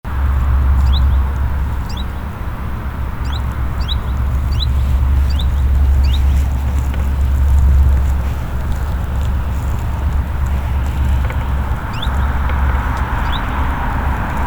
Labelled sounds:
Common Chiffchaff (Phylloscopus collybita)
- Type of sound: call
- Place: Venus, Municipiul Mangalia, Județul Constanța, Romania
- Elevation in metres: 10
- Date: 2023-01-22 11:29